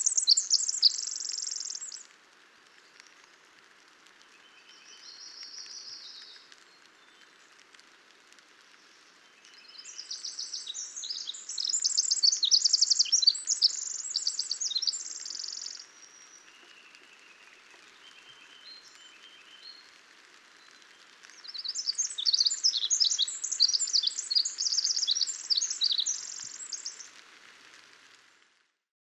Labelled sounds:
Pacific Wren (Troglodytes pacificus)
- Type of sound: song